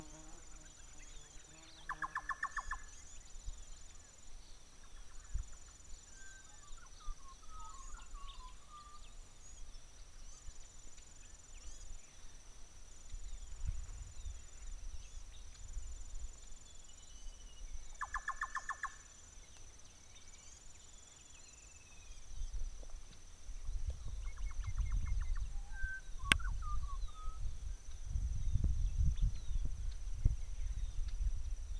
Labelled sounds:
Pied Butcherbird (Cracticus nigrogularis)
- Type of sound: song
- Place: Broome Bird Observatory - Malurus Trail, Shire of Broome, Western Australia, Australia
- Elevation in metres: 10
- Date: 2022-04-20 07:00